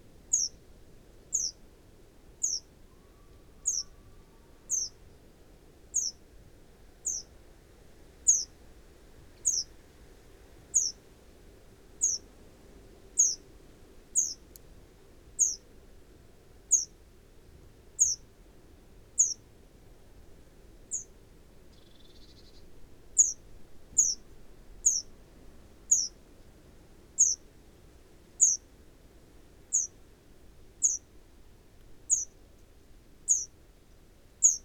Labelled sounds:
Great Tit (Parus major)
- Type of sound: call